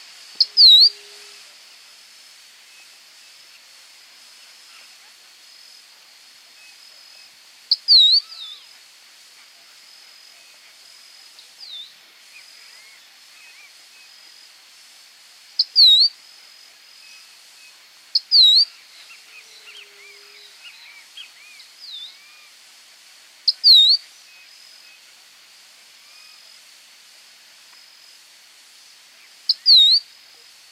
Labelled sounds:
Spot-tailed Nightjar (Hydropsalis maculicaudus)
- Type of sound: song